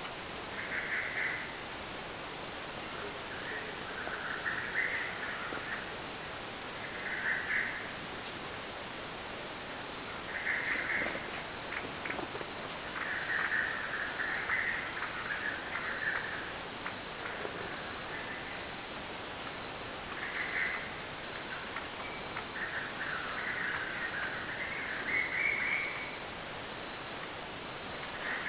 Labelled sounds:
Little Greenbul (Eurillas virens)
- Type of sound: call